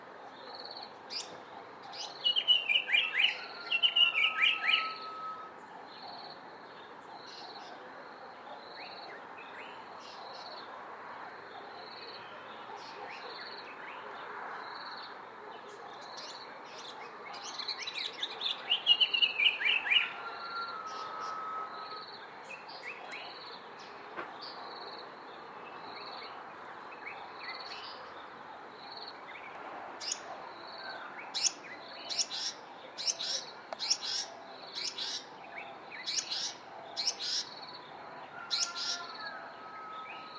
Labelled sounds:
African Paradise Flycatcher (Terpsiphone viridis)
- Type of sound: song
- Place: Bronkhorstspruit (near Shere), Pretoria, Gauteng, South Africa
- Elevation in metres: 1400
- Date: 2017-12-20 05:30
- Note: Male bird seen flitting through trees in a suburban garden and singing while foraging